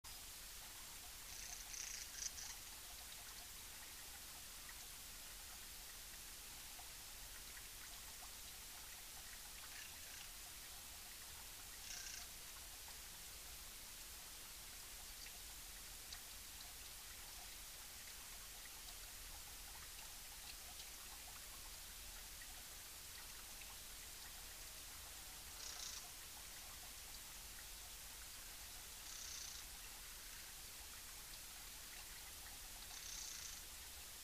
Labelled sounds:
Mistle Thrush (Turdus viscivorus)
- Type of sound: call, flight call
- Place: cortijo los quejigares, sierra de las nieves, málaga, andalucía, Spain
- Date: 2016-02-02